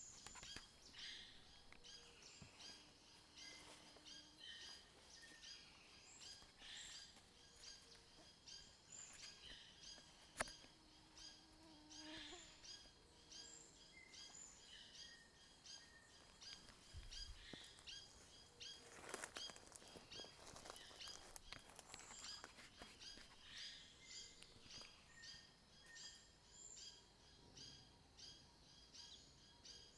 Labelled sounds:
Green Hermit (Phaethornis guy)
- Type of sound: call